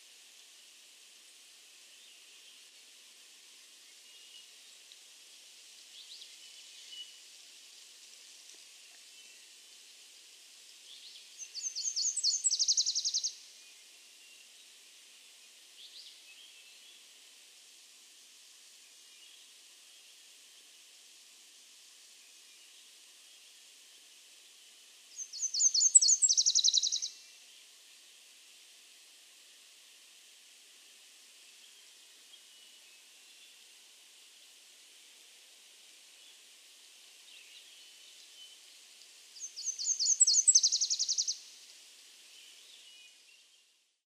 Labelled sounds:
Nashville Warbler (Leiothlypis ruficapilla)
- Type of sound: song